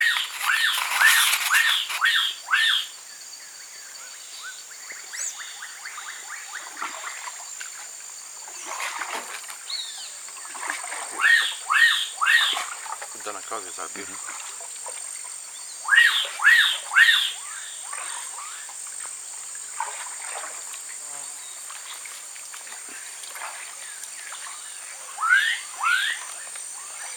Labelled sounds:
Black-capped Donacobius (Donacobius atricapilla)
- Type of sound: call, song
- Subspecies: nigrodorsalis
- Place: Sani lodge, Napo, Ecuador
- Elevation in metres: 220
- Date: 2012-03-31 07:52